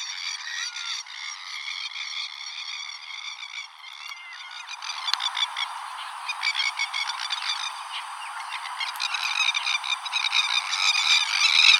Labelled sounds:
Masked Lapwing (Vanellus miles)